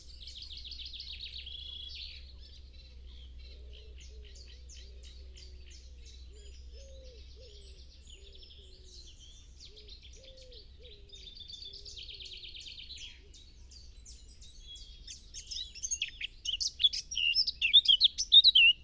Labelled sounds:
Eurasian Blackcap (Sylvia atricapilla)
- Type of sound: song